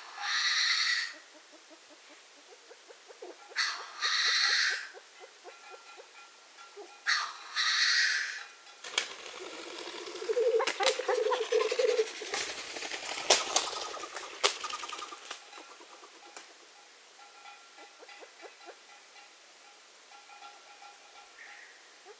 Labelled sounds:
Black Grouse (Lyrurus tetrix)